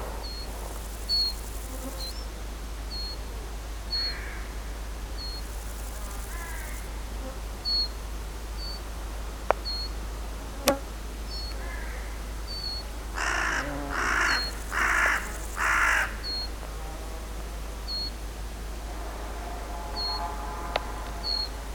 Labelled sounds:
Common Chiffchaff (Phylloscopus collybita)
- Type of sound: call